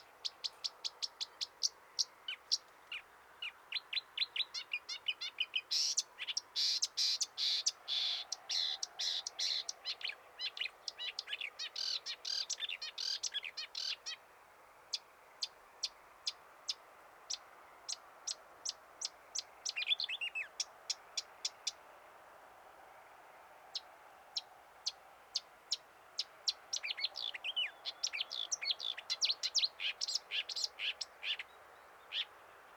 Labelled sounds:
Marsh Warbler (Acrocephalus palustris)
- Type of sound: song